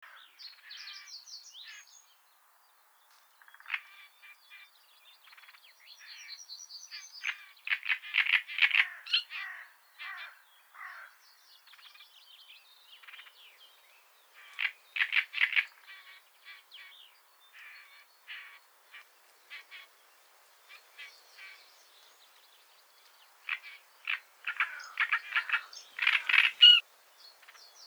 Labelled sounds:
Great Reed Warbler (Acrocephalus arundinaceus)
- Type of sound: song
- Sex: female, male
- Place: Schilfweiher (reed) near Finning, Landsberg/L., Oberbayern, Bayern, Germany
- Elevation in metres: 650
- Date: 2018-05-04 6:28
- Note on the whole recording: The Great Reed Warblers are back. A male and a female Great Reed Warbler with low voice in the background sing together, I guess. Cut of XC428976 (Soundscape)